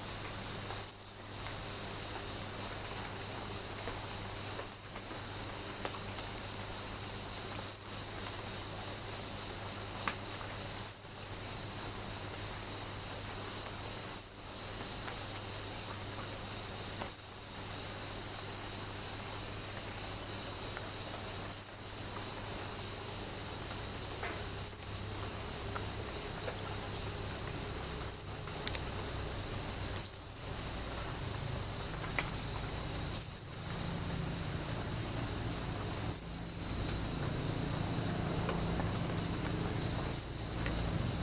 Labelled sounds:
Pygmy Cupwing (Pnoepyga pusilla)
- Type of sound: song